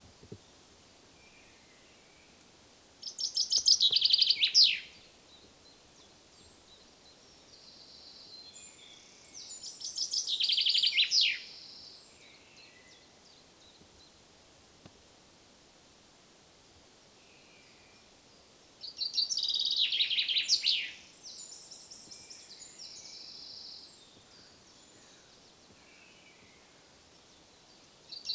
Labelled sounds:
Common Chaffinch (Fringilla coelebs)
- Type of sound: song
- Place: Viborg, Viborg Municipality, Central Denmark Region, Denmark
- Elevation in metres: 20
- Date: 2021-04-15 09:42